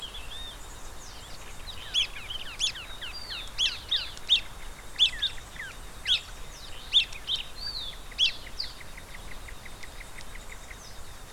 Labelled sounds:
Bran-colored Flycatcher (Myiophobus fasciatus)
- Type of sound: dawn song
- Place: Arraial do Cabo, Rio de Janeiro, Brazil
- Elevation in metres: 0
- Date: 2004-07-27 07:30
- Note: ID certainty 100%. (Archiv. tape 324 side B track 29 seq. A)